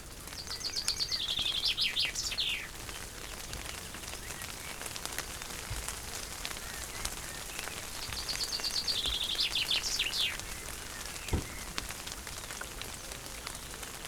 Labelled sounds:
Common Chaffinch (Fringilla coelebs)
- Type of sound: song